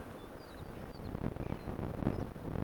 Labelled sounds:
Horned Lark (Eremophila alpestris)
- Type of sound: song
- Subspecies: atlas
- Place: Oukaimeden, Al Haouz, Marrakesh-Safi, Morocco
- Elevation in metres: 2600
- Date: 2022-03-04 09:00